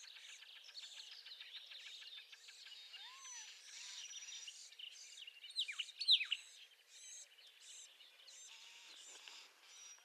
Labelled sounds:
Pyrrhuloxia (Cardinalis sinuatus)
- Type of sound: song